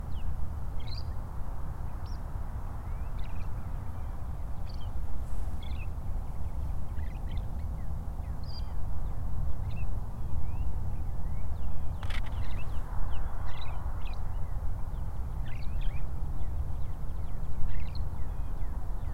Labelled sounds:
Northern Shrike (Lanius borealis)
- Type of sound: call
- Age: adult
- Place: Hyland Lake Park Reserve - Recreation Area (near Bloomington), Hennepin County, Minnesota, United States
- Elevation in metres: 260
- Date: 2020-03-11 11:30
- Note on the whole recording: All recordings from this date are the same individual. Unfortunate amount of background noise. Bird was doing a lot of vocalization from atop small trees in a semi-open area on hilltop that typically holds one shrike every winter here